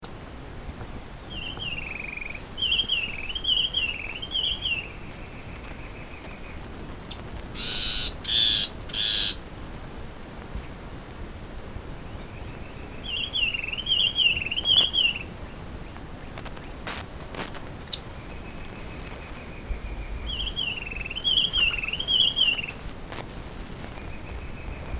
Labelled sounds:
Ashy-headed Greenlet (Hylophilus pectoralis)
- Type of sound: song
- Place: Jauru, Mato Grosso, Brazil
- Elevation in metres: 500
- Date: 2014-03-25 11:00